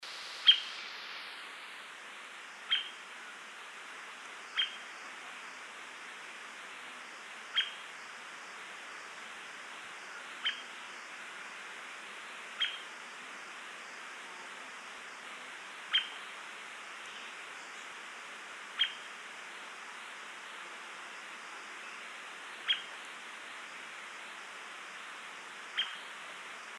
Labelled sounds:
White-spotted Woodpecker (Veniliornis spilogaster)
- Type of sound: call
- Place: Rio Taquari, Parati, Rio de Janeiro, Brazil
- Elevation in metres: 1125
- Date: 1997-11-01 12:50
- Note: DCB 198-4